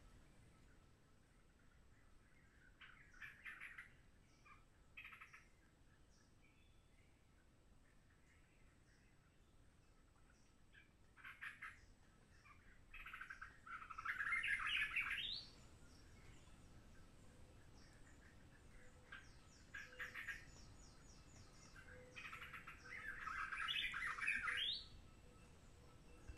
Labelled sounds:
Little Greenbul (Eurillas virens)
- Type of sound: song